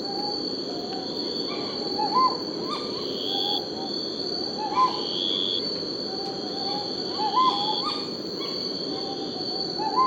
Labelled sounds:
Ryukyu Scops Owl (Otus elegans)